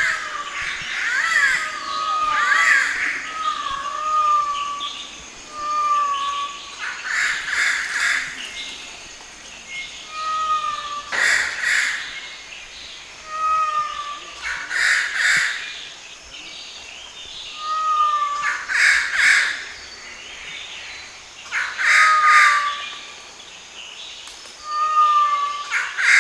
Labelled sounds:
Sickle-billed Vanga (Falculea palliata)
- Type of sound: call, song
- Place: Ankarafantsika National Park, Mahajanga Province, Madagascar
- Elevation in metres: 110
- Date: 2013-12-03 07:00
- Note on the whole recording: Very common around the park entrance